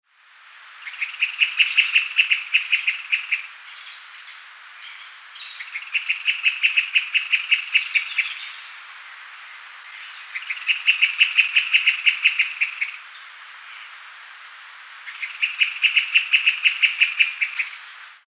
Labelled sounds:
White-collared Foliage-gleaner (Anabazenops fuscus)
- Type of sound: song
- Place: PN Itatiaia-Rio de Janeiro, Brazil
- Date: 1995-11-03